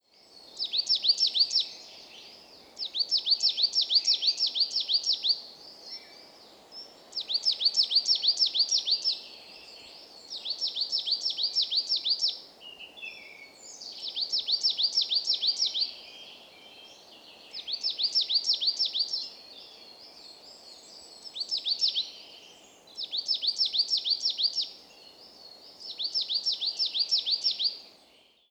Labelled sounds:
Coal Tit (Periparus ater)
- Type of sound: song
- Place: Sainte-Colombe-sur-Guette, Aude, Occitanie, France
- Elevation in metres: 1400
- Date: 2021-05-09 08:45